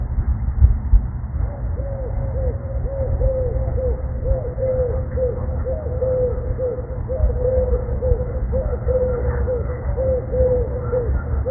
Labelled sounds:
Eurasian Collared Dove (Streptopelia decaocto)
- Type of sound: song
- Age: adult
- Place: Myrtle Point, Coos County, Oregon, United States
- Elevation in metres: 10
- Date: 2021-04-30 10:04